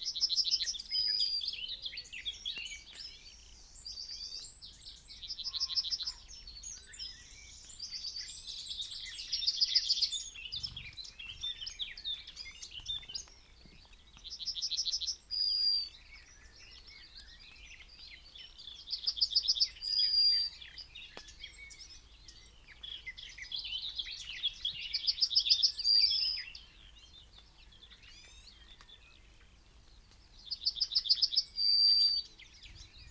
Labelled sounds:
Yellowhammer (Emberiza citrinella)
- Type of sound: song